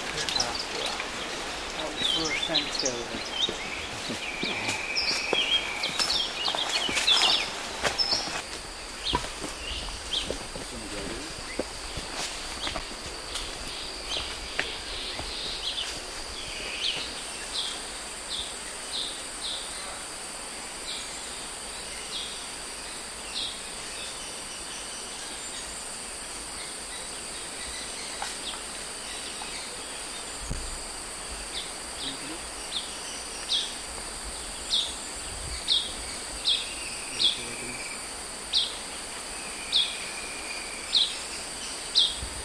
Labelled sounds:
Ashy-bellied White-eye (Zosterops citrinella)